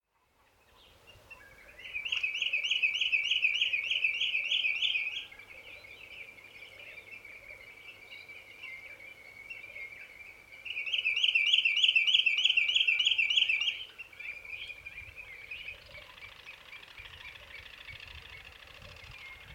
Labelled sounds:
Wood Sandpiper (Tringa glareola)
- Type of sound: call, song
- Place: Vithatten, Skellefteå, Västerbottens län, Sweden
- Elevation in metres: 320
- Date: 2019-05-21 23:00